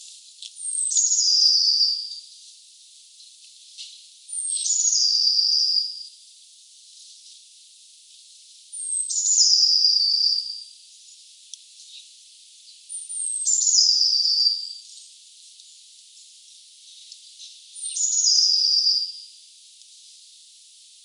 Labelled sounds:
Eurasian Blue Tit (Cyanistes caeruleus)
- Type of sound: song
- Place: Augsburg, Vogelmauer 13, Germany
- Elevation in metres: 480
- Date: 2016-01-25 10:00